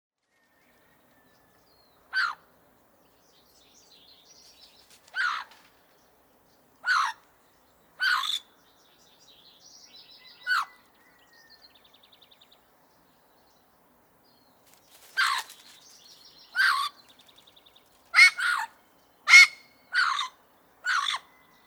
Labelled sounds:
Black-throated Magpie-Jay (Calocitta colliei)
- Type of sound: call
- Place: Monument Rd and nearby trails, Tijuana River Valley, San Diego, California, United States
- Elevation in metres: 10
- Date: 2022-02-06 07:35